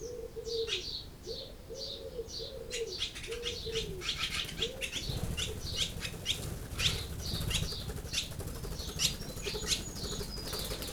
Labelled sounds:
Barn Swallow (Hirundo rustica)
- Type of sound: call
- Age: juvenile
- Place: Ryedale District (near Helperthorpe), North Yorkshire, England, United Kingdom
- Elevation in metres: 80
- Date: 2014-06-26 05:38
- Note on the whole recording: Swallow call soundscape ... not filtered ... LS 11 integral mics ... recently fledged birds returning from 'circuits' of the locale ..?